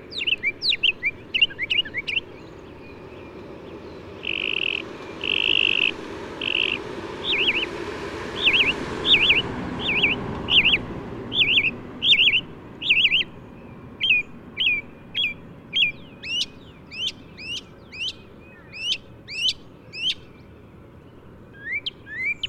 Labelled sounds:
Northern Mockingbird (Mimus polyglottos)